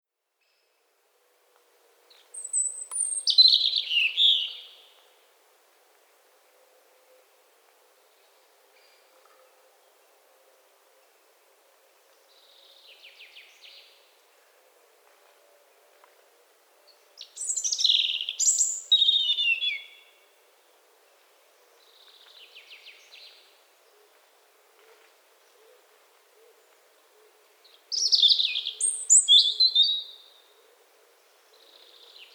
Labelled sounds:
European Robin (Erithacus rubecula)
- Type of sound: song
- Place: Naturpark Stromberg-Heuchelberg, Baden-Württemberg, Germany
- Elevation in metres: 420
- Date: 2014-06-30
- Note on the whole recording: Noon in deciduous forest